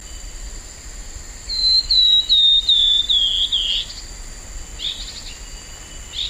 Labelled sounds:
Grey-headed Babbler (Stachyris poliocephala)
- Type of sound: song
- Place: Panti Bird Sanctuary, Johor, Malaysia
- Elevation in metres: 25
- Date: 2011-05-08